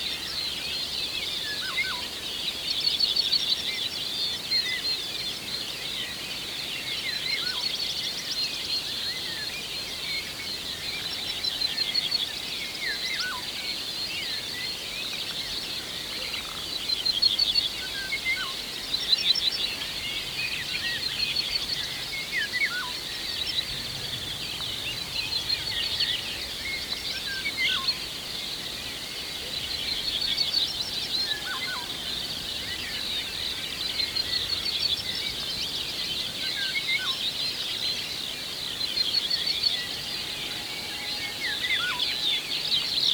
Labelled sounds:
Eurasian Golden Oriole (Oriolus oriolus)